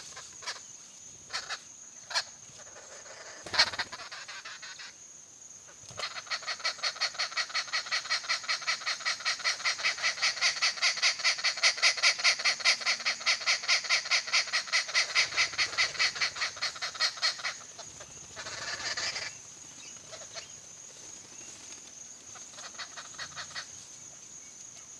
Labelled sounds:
Arrow-marked Babbler (Turdoides jardineii)
- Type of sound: call